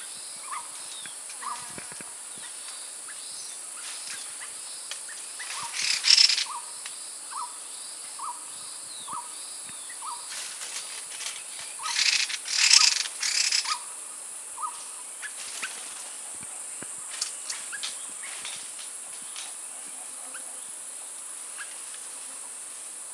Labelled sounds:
Coral-billed Scimitar Babbler (Pomatorhinus ferruginosus)
- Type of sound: call